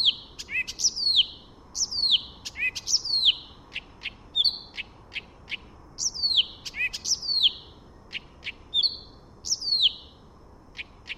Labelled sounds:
Blyth's Reed Warbler (Acrocephalus dumetorum)
- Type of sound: song